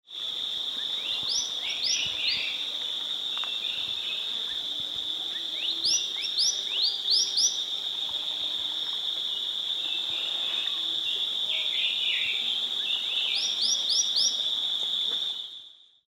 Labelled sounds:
Scarlet Minivet (Pericrocotus speciosus)
- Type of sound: song
- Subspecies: fraterculus
- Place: Baihualing, Gaoligong Shan, Yunnan, China
- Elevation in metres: 1700
- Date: 2008-05-22 19:15